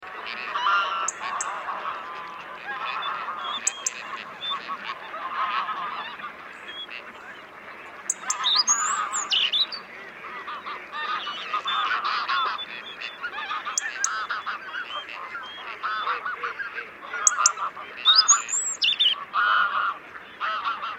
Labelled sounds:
European Robin (Erithacus rubecula)
- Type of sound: call, song
- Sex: male
- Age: adult
- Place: Birieux, Ain, Auvergne-Rhône-Alpes, France
- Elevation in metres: 280
- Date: 2019-11-23 07:00